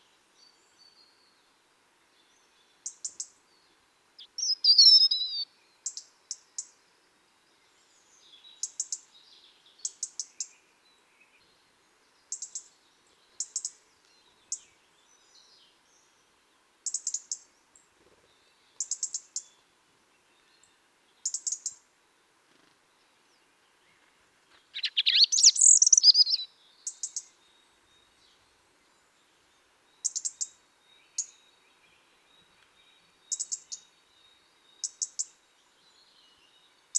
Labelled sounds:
European Robin (Erithacus rubecula)